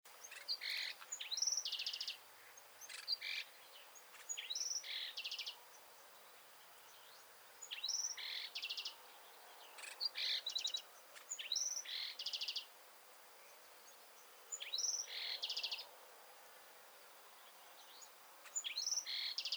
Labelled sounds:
Black-throated Sparrow (Amphispiza bilineata)
- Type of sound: song
- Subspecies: deserticola
- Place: United States San Bernardino National Wildlife Refuge, Cochise County, Arizona, United States
- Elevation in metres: 1100
- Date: 2011-08-03 09:24